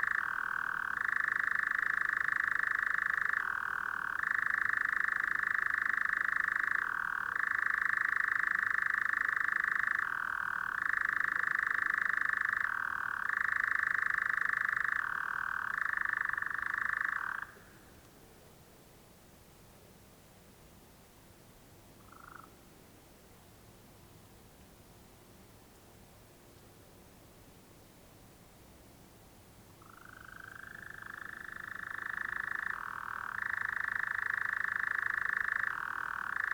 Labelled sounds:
European Nightjar (Caprimulgus europaeus)